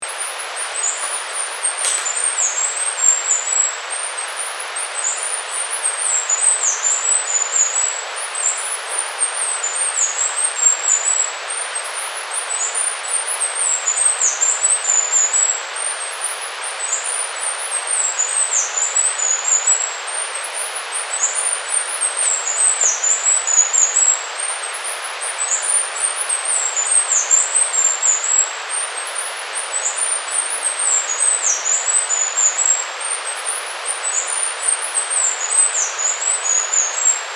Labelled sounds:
Olive Finch (Arremon castaneiceps)
- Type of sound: song
- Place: Cascada de San Rafael, Napo, Ecuador
- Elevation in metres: 1200
- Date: 2008-01-10 11:45